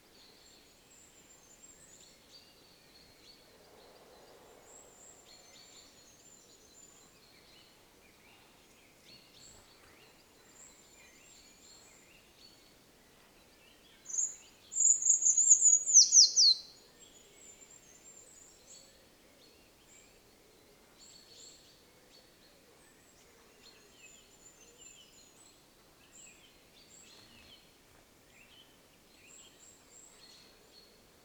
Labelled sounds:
Eurasian Treecreeper (Certhia familiaris)
- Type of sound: song